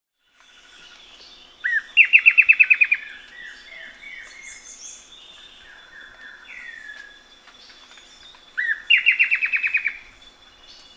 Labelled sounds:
Blackish Antbird (Cercomacroides nigrescens)
- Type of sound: song
- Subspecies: aequatorialis
- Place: Wildsumaco, 5km NW Guagua Sumaco, Napo, Ecuador
- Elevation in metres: 1450
- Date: 2011-01-28 10:20